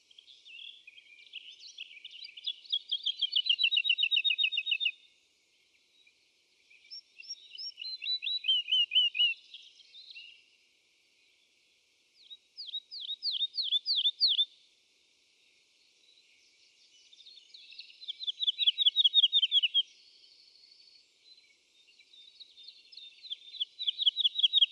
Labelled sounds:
Woodlark (Lullula arborea)